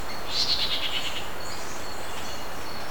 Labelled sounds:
Yellow-throated Vireo (Vireo flavifrons)
- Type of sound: call
- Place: Parque Regional Barbas-Bremen, Filandia, Quindio. Sector Bremen-La Popa, Colombia
- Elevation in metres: 1800
- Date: 2007-11-07 08:00
- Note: OHM001B1555. In secondary forest, bird not seen. Low Montane Forest, 1800m. Natural vocalization